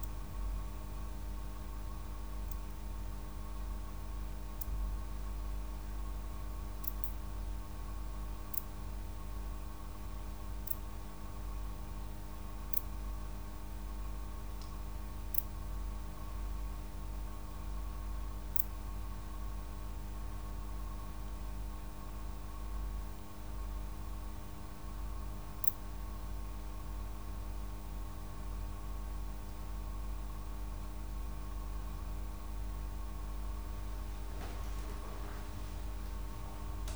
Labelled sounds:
Stictophaula armata